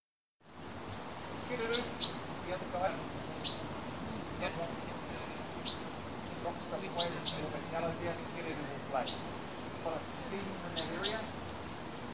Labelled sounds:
Common Chaffinch (Fringilla coelebs)
- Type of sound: song
- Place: Rotorua, Rotorua District, Bay Of Plenty, New Zealand
- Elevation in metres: 280
- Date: 2019-10-06 09:30
- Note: Record in Whakarewarewa Village